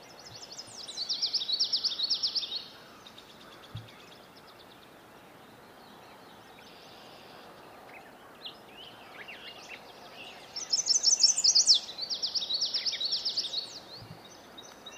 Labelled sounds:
Chestnut-sided Warbler (Setophaga pensylvanica)
- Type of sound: song